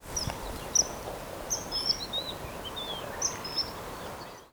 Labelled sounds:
Common Kingfisher (Alcedo atthis)
- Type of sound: flight call
- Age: adult
- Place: Luz de Tavira (near Moncarapacho), Tavira, Faro District, Portugal
- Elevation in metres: 0
- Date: 2023-07-04 20:59